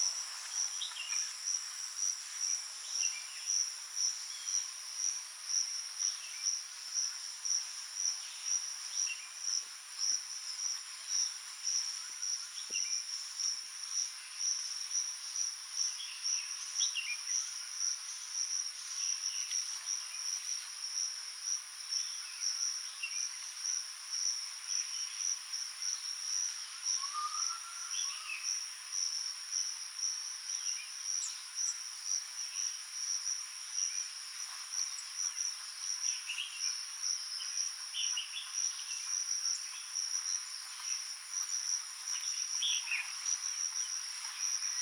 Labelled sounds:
Sooty-headed Bulbul (Pycnonotus aurigaster)